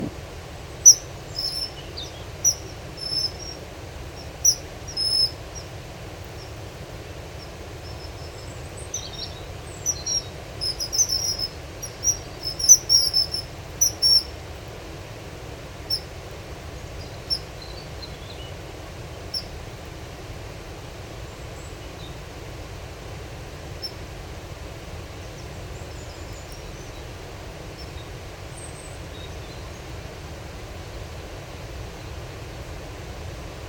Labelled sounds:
Common Kingfisher (Alcedo atthis)
- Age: adult
- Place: Ireland (near Cork), Cork City, County Cork, Ireland
- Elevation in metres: 0
- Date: 2021-03-23 08:00
- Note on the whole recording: audiomoth probably nesting in area, two birds at times